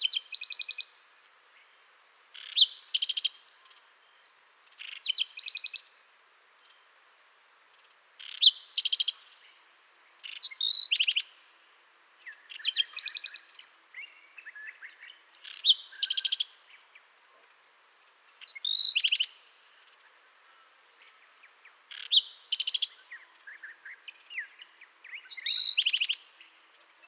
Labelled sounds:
Black-throated Sparrow (Amphispiza bilineata)
- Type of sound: song